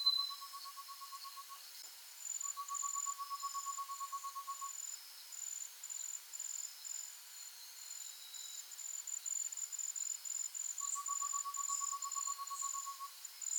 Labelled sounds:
Amazonian Pygmy Owl (Glaucidium hardyi)
- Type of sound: song